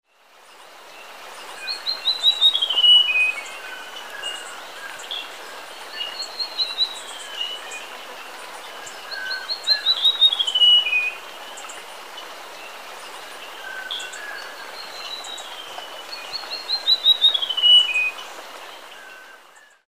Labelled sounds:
Russet-crowned Warbler (Myiothlypis coronata)
- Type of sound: song
- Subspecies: elata
- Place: Pichincha: Tandayapa ridge 3 km SSW Tandayapa, Ecuador
- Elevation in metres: 2300